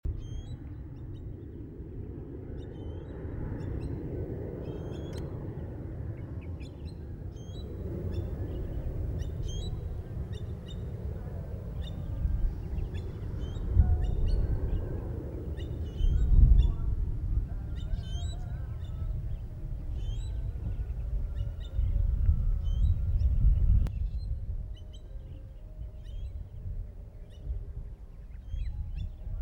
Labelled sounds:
Beach Stone-curlew (Esacus magnirostris)
- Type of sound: alarm call
- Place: Serangan island (west), Bali, Indonesia
- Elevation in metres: 0
- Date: 2015-10-12 15:30
- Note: Same birds as previous records. Alarm call. Background of aircraft (airport nearby)